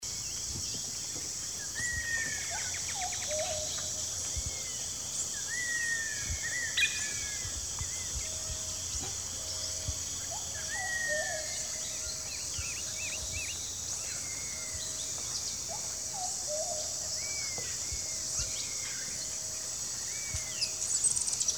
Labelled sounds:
Cinnamon Attila (Attila cinnamomeus)
- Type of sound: song?
- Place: Sacha Lodge, Sucumbios, Ecuador
- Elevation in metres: 250
- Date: 2007-02-16 07:45
- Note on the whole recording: Response to playback from a bird in canopy of transitional forest about 40 m up